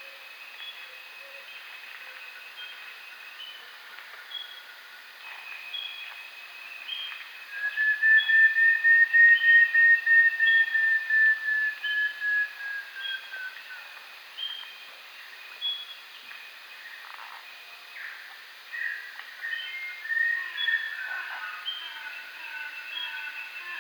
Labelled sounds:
Chocolate-backed Kingfisher (Halcyon badia)
- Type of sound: song